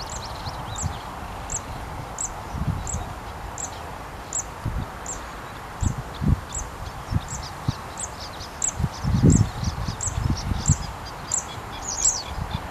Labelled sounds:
Western Yellow Wagtail (Motacilla flava)
- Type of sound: song